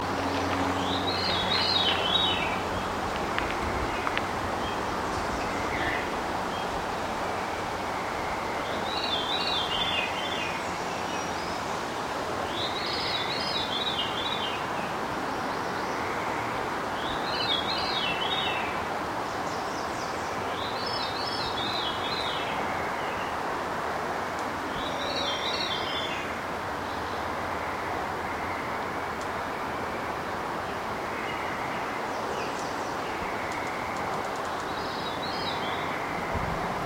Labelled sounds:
Veery (Catharus fuscescens)
- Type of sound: song
- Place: Quarry Road, Waterville, Kennebec County, Maine, United States
- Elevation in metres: 50
- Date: 2016-06-19 20:16
- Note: Recorded at sunset in an area with conifers (mostly eastern white pine and eastern hemlock) and deciduous hardwoods. There's a river about 100 m to the west. Equipment: Sony PCM-M10 and a Sennheiser MKE-400. Modifications to the file: cropped